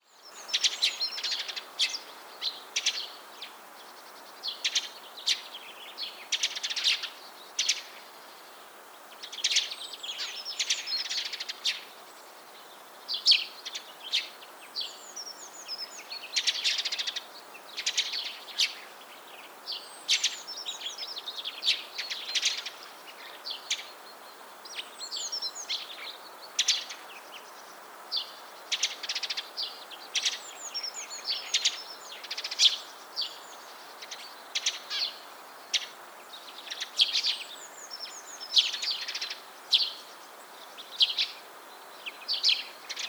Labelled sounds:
Eurasian Tree Sparrow (Passer montanus)
- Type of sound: call, song
- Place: Puotila, Helsinki, Uusimaa, Finland
- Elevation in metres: 10
- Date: 2022-03-19 08:10